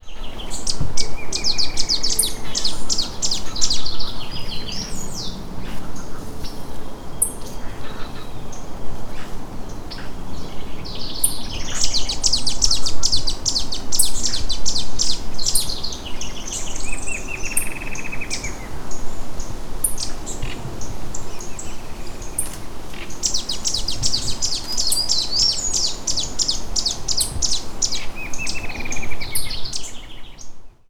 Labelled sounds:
Streak-capped Antwren (Terenura maculata)
- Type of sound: song
- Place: Iguazú, Misiónes, Argentina
- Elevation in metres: 260
- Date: 2015-07-26 09:30
- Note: Forrajeando en copas y subdosel, entre isipós y enredaderas, conformando bandos mixtos con otras especies como Ph. lichtensteini y mas a menudo Herpsilochmus rufimarginatus. Parque Península, Iguazú. Selva Atlántica Interior